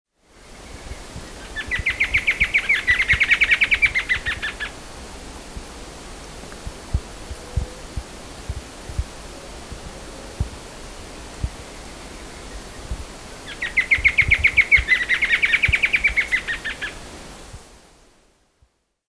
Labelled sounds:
Large-billed Antwren (Herpsilochmus longirostris)
- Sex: female, male
- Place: Pantanal Wildlife Center, MT, Brazil
- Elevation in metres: 110
- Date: 2006-07-31